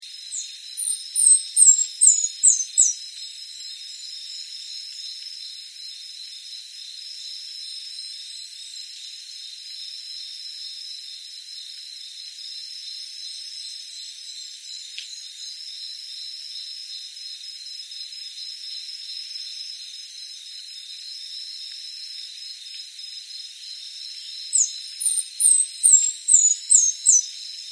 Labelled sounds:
Reddish Hermit (Phaethornis ruber)
- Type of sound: Song
- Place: Serranía Pilón, Pilón Lajas Biosphere Reserve, Beni, Bolivia
- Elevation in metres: 350
- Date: 1997-04-11 8:55
- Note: At 735 m